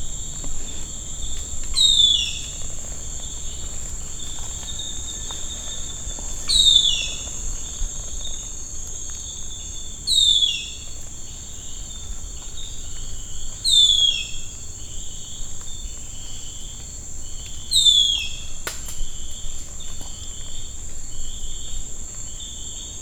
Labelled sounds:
White-browed Hawk (Leucopternis kuhli)